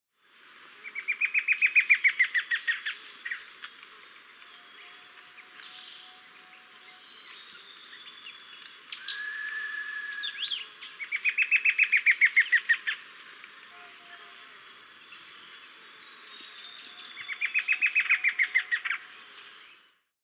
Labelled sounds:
Todd's Antwren (Herpsilochmus stictocephalus)
- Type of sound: song
- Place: Mozeskreek area, W Suriname, Suriname
- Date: 2013-03-14